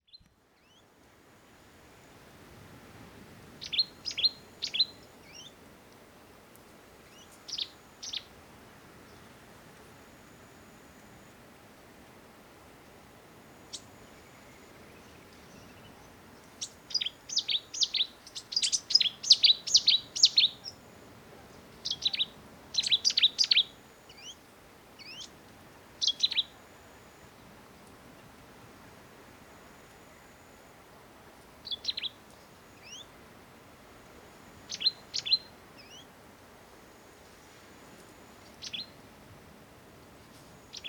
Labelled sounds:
Cetti's Warbler (Cettia cetti)
- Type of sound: song
- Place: Sentina Natural Regional Reserve, San Benedetto del Tronto, AP, Italy
- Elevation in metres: 0
- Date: 2023-10-19 13:30
- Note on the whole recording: A pair interacting in a small clearing among reeds. Interesting whistle interspersed with strophes very similar to Phylloscopus proregulus call. I heard it many times in the past but wasn't able to record it decently. Same pair of XC837117